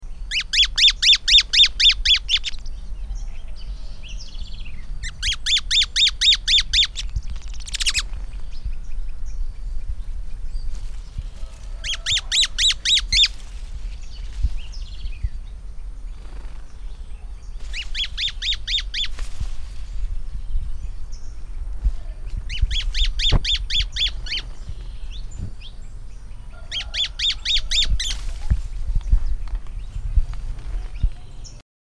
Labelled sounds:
Orange-eyed Thornbird (Phacellodomus erythrophthalmus)
- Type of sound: song
- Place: Belo Oriente, Belo Oriente, Minas Gerais, Brazil
- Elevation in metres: 260
- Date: 2015-06-27 11:00